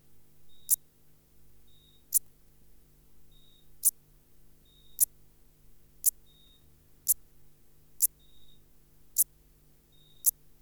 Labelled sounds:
Epirus Marbled Bush-cricket (Eupholidoptera epirotica)
- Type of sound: calling song